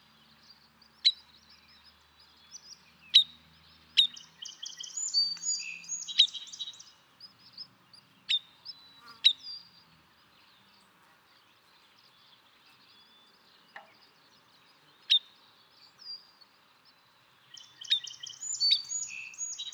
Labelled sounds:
Spotted Sandpiper (Actitis macularius)
- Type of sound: call